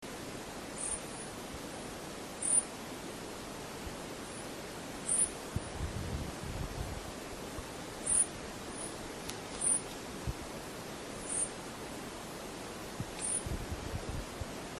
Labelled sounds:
Santa Marta Brushfinch (Atlapetes melanocephalus)
- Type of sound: Contact calls
- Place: RNA El Dorado, Sierra de Santa Marta, Magdalena, Colombia
- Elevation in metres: 2550
- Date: 2006-09-03 7:54